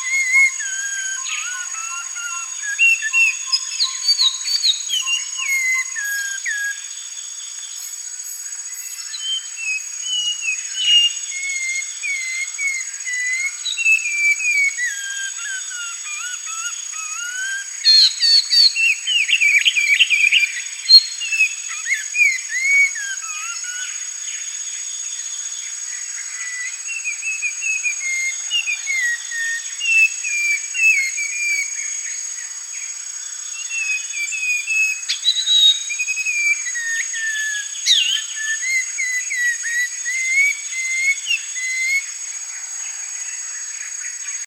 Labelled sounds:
Grey-winged Robin-Chat (Cossypha polioptera)